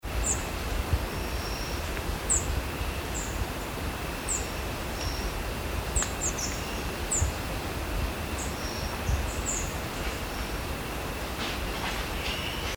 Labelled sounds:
Vermilion Tanager (Calochaetes coccineus)
- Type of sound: call
- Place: Zamora-Chinchipe: above 'Cabañas Yankuam' 2 km S Las Orchideas, Nangaritza Valley, Ecuador
- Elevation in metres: 1160
- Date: 2008-02-10 11:30